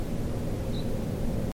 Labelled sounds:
Least Sandpiper (Calidris minutilla)
- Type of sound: flight call, nocturnal flight call
- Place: Dover, Kent County, Delaware, United States
- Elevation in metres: 10
- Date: 2016-05-25 02:30